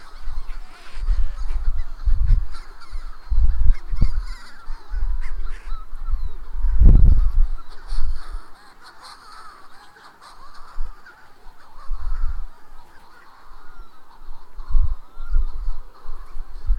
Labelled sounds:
Manx Shearwater (Puffinus puffinus)